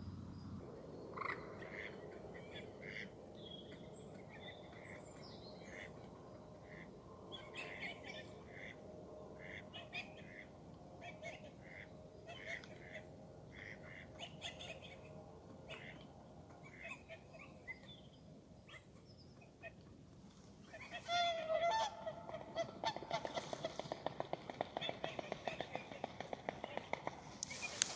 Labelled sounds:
Common Pochard (Aythya ferina)